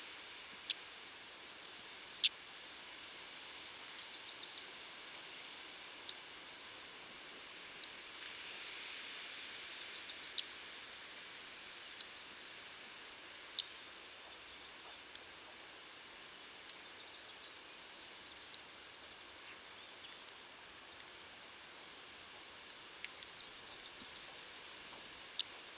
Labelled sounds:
Common Yellowthroat (Geothlypis trichas)
- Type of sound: alarm call